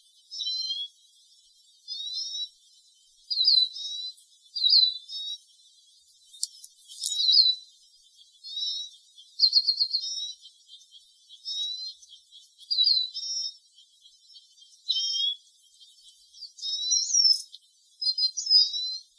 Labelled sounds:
Lesser Goldfinch (Spinus psaltria)
- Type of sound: song